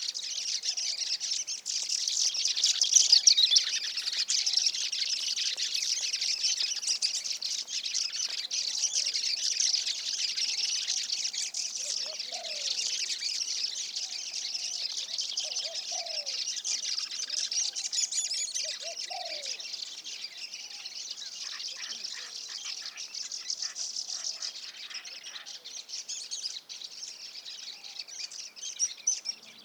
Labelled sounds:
Grey-breasted Prinia (Prinia hodgsonii)